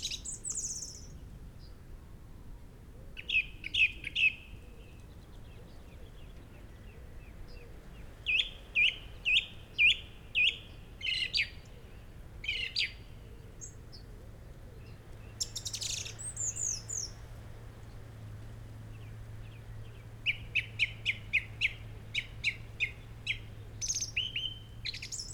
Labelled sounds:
Song Thrush (Turdus philomelos)
- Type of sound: song